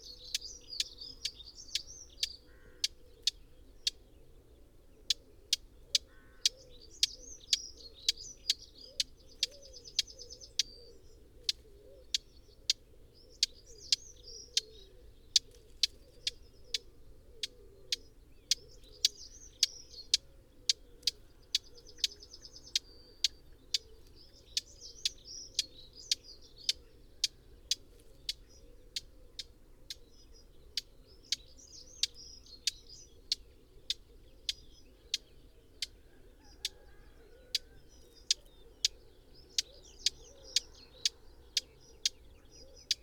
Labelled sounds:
Lesser Whitethroat (Curruca curruca)
- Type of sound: call